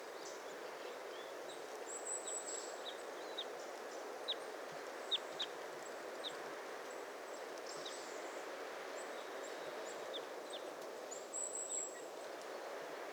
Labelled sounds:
Scottish Crossbill (Loxia scotica)
- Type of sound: flight call, song
- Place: Saint-Léger-en-Yvelines, Yvelines, Île-de-France, France
- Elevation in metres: 130
- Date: 2021-01-10 08:00
- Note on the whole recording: Type N20 according to the article from Martin & Rochefort "Scottish (Parrot?) Crossbill" Bill measurements fine for Scottish Crossbill and the bird arrived in an influx of Scottish Red Crossbills